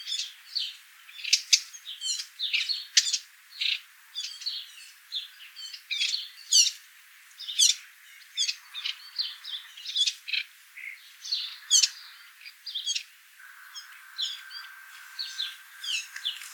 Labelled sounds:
Eurasian Blackcap (Sylvia atricapilla)